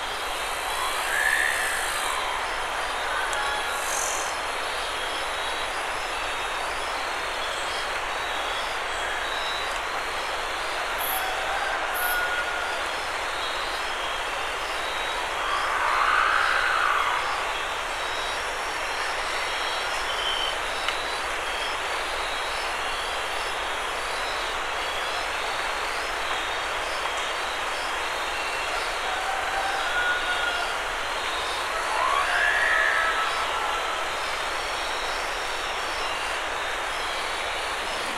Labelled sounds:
Wattled Guan (Aburria aburri)